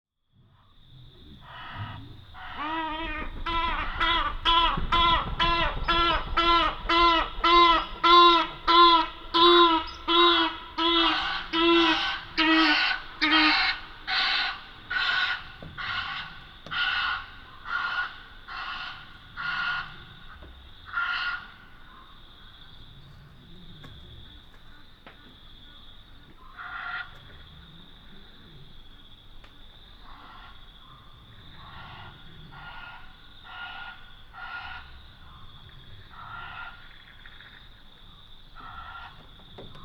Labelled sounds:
Egyptian Goose (Alopochen aegyptiaca)
- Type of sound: call
- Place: Manyeleti Game Reserve, South Africa
- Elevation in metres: 360
- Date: 2023-08-31 23:00